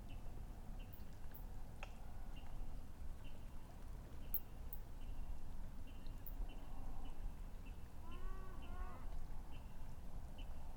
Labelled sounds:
Water Rail (Rallus aquaticus)